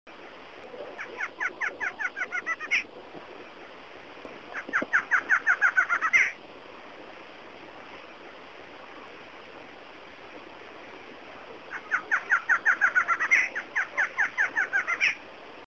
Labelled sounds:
Barred Antshrike (Thamnophilus doliatus)
- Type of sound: song
- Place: Sítio Da. Brasilina, Londrina - PR, Brazil
- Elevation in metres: 400
- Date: 2009-04-12 10:00